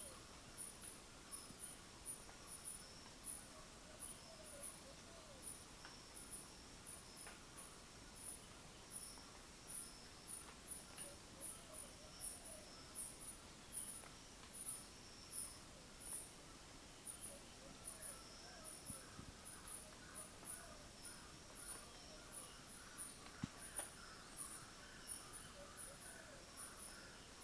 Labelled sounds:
Dusky Bush Tanager (Chlorospingus semifuscus)
- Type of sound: call